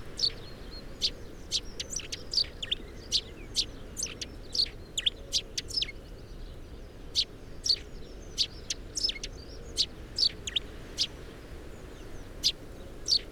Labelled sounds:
Eurasian Tree Sparrow (Passer montanus)
- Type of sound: call